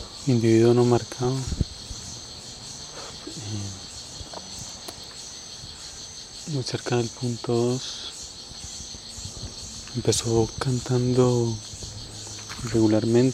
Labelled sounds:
Long-billed Hermit (Phaethornis longirostris)
- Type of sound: song